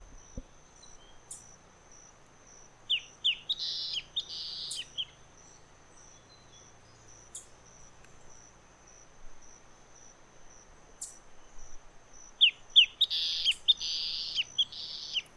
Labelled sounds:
Santa Marta Antbird (Drymophila hellmayri)
- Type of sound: song
- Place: Minca, Santa Marta Mountains, Magdalena, Colombia
- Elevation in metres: 1200
- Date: 2020-03-04 14:00